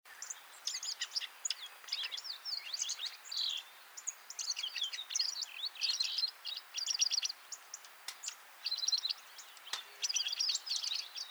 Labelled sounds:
Dark-eyed Junco (Junco hyemalis)
- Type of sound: subsong
- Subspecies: caniceps
- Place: Portal, Arizona, United States
- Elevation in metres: 1400
- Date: 2010-03-16 08:00